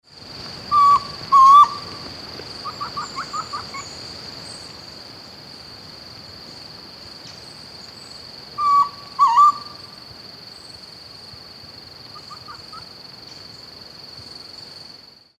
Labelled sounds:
White-throated Antpitta (Grallaria albigula)
- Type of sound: song
- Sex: female, male
- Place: Jujuy: PN Calilegua, Argentina
- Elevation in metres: 1500
- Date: 2000-01-31 13:52
- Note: Tape ref. (A 541-547)